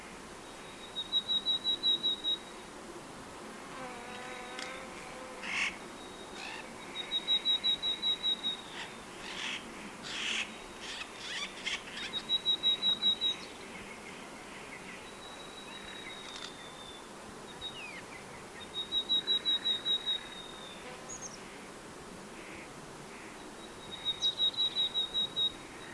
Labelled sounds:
Willow Tit (Poecile montanus)
- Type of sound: song
- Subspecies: montanus
- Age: adult
- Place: Staldenried, Visp, Wallis, Switzerland
- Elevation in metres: 2100
- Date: 2020-07-28 06:20